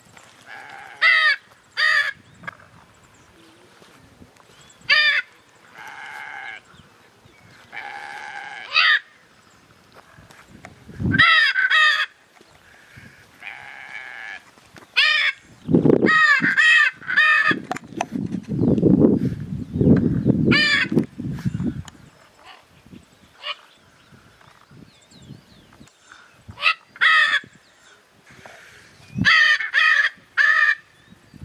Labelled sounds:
Lear's Macaw (Anodorhynchus leari)
- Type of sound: song